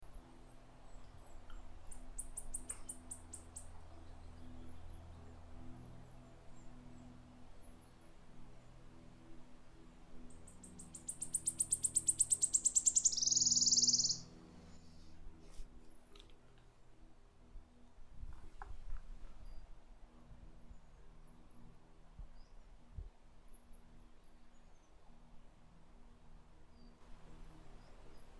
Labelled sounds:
Wood Warbler (Phylloscopus sibilatrix)
- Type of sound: call, song
- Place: Halmstad, Halland County, Sweden
- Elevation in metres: 60
- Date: 2013-05-05 11:20
- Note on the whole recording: Recorded with Zoom H4n